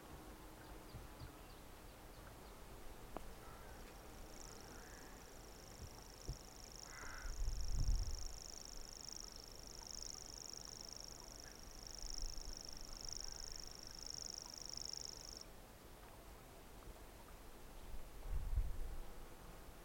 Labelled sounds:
Common Grasshopper Warbler (Locustella naevia)
- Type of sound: song